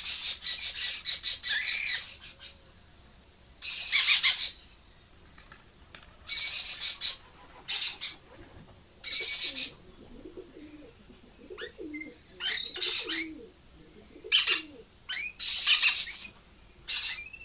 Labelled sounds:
Lesser Kestrel (Falco naumanni)